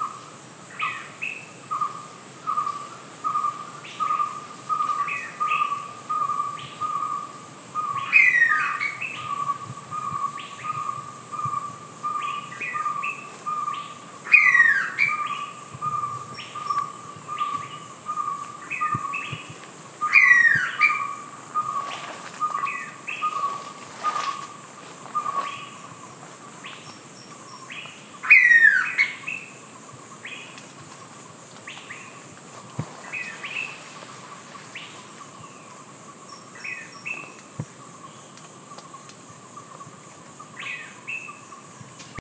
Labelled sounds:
Blue Pitta (Hydrornis cyaneus)
- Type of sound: song